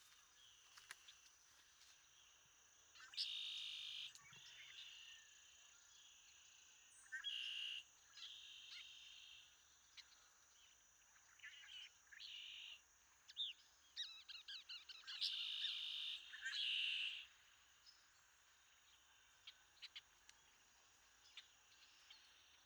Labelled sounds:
Red-winged Blackbird (Agelaius phoeniceus)
- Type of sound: song